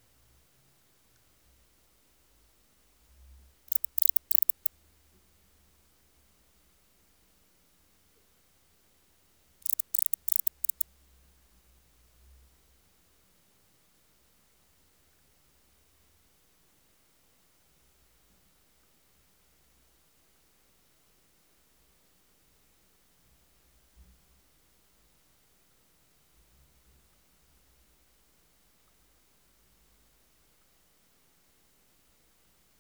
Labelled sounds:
Balkan Saw Bush-cricket (Barbitistes yersini)
- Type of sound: calling song